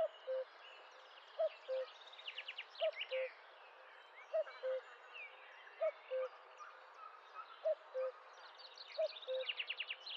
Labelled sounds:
Common Cuckoo (Cuculus canorus)
- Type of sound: song